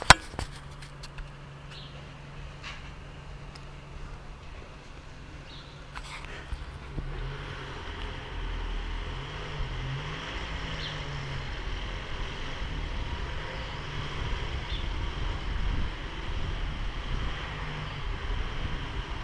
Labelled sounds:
Italian Sparrow (Passer italiae)
- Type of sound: call
- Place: Lasithi (near Agios Nikolaos), Crete, Decentralized Administration of Crete, Greece
- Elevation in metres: 30
- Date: 2022-09-23